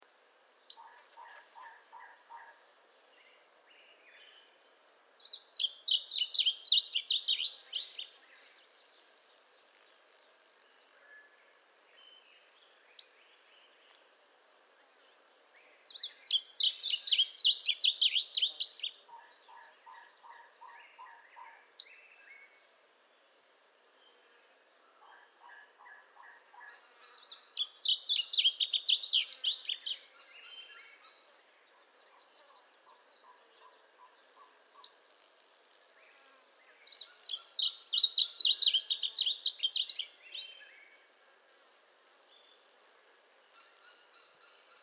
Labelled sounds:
Varied Bunting (Passerina versicolor)
- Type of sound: call, song
- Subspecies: dickeyae
- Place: Minas Nuevas, Álamos, Sonora, Mexico
- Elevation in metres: 400
- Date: 2019-07-26 18:19
- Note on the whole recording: adult male; call notes and song; Microondas La Luna road